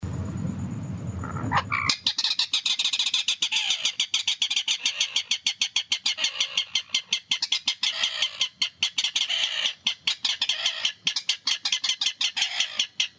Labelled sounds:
Mangrove Rail (Rallus longirostris)
- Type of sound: song
- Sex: female, male
- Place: Rio Diana, Santos, São Paulo, Brazil
- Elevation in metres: 0
- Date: 2011-04-20 08:30